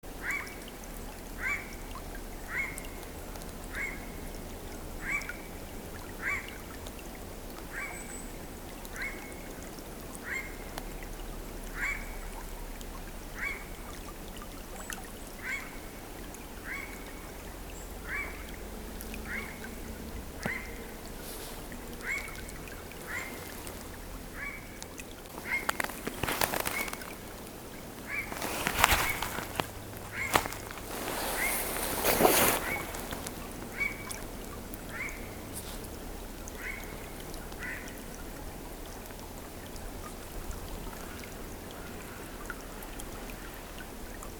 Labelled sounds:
Eurasian Jay (Garrulus glandarius)
- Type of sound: song
- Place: Urzhumka, Zvenigovsky District, Mari El Republic, Russian Federation
- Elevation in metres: 60
- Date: 2014-03-30 09:00